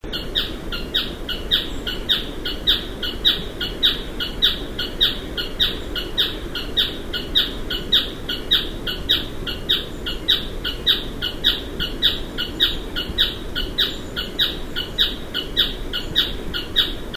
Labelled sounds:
Magellanic Tapaculo (Scytalopus magellanicus)
- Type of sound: song
- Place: Parque Puyehue, Chile
- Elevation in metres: 720
- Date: 2006-02-07